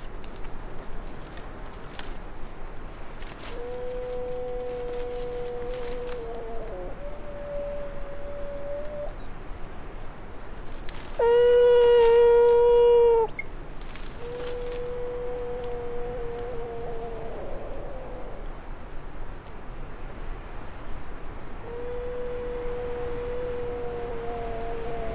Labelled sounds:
Magenta Petrel (Pterodroma magentae)
- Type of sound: call